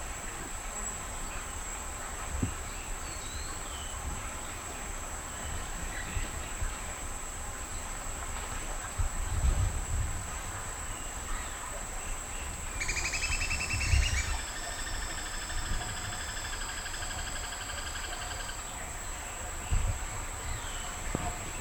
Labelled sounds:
Forest Elaenia (Myiopagis gaimardii)